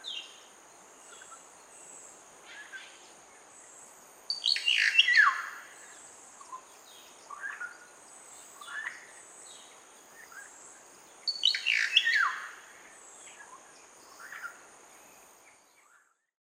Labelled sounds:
Long-tailed Myna (Mino kreffti)
- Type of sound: call